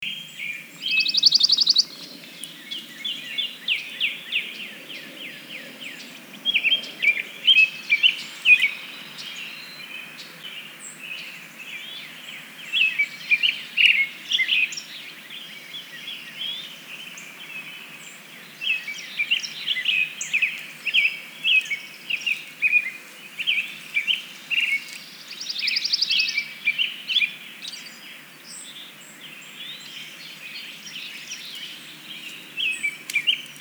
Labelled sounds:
Pine Warbler (Setophaga pinus)
- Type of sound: call, song
- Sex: male
- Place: Elsen's Hill, DuPage County, Illinois, United States
- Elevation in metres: 240
- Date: 2017-04-25 07:28